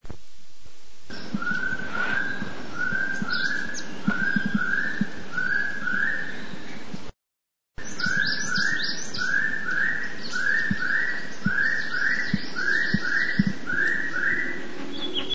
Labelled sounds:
Rufous-throated Partridge (Arborophila rufogularis)
- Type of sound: song
- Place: Doi Inthanon, Thailand